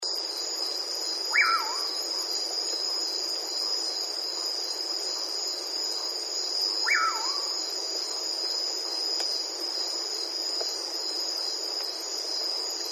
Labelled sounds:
Pauraque (Nyctidromus albicollis)
- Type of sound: song
- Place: Fazenda Natureza, Nova Bandeirantes - MT, Brazil
- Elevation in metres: 170
- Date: 2008-08-06 21:42